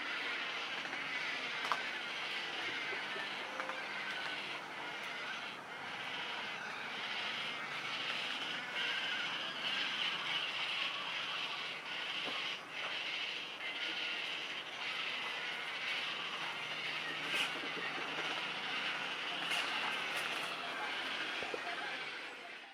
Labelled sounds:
Yellow-billed Stork (Mycteria ibis)
- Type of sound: call